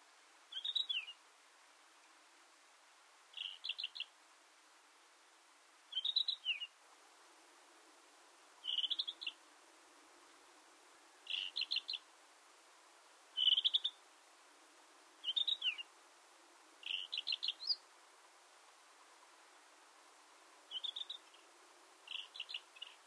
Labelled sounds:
Rufous-tailed Scrub Robin (Cercotrichas galactotes)
- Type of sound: song